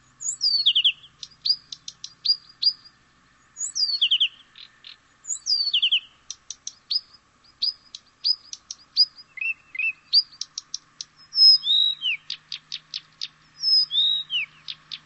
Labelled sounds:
Blyth's Reed Warbler (Acrocephalus dumetorum)
- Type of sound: song